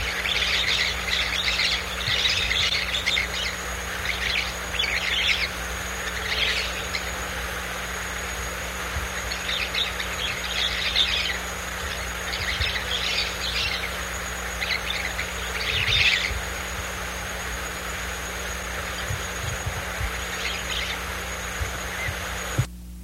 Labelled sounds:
Maroon-bellied Parakeet (Pyrrhura frontalis)
- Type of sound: flight call